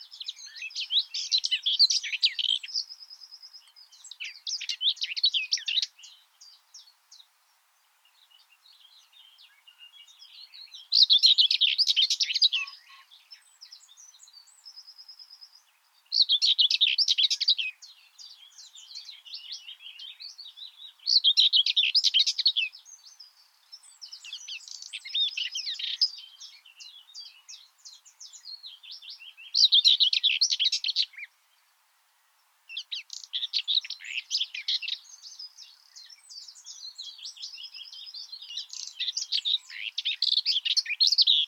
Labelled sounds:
Common Whitethroat (Curruca communis)
- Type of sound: song